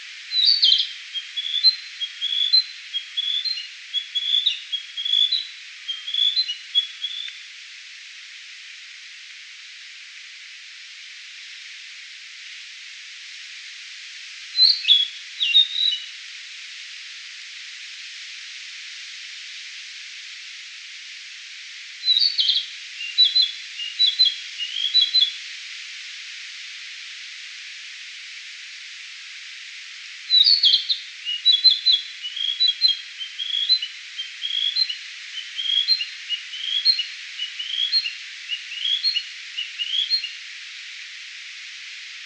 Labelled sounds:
Narcissus Flycatcher (Ficedula narcissina)
- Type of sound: song
- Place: Higashiyama Zoo, Aichi, Japan
- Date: 2018-05-10 16:36
- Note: Same individual as XC528849